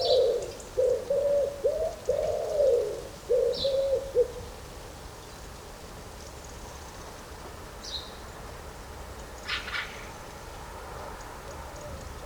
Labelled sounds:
Common Wood Pigeon (Columba palumbus)
- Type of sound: song